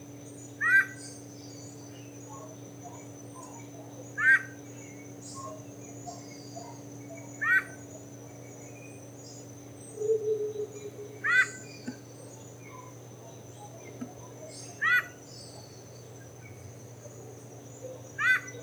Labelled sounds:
White-necked Thrush (Turdus albicollis)
- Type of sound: call
- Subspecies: albicollis
- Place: Tukani, Guapimirim, Rio de Janeiro, Brazil
- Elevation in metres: 220
- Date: 2022-06-01 15:45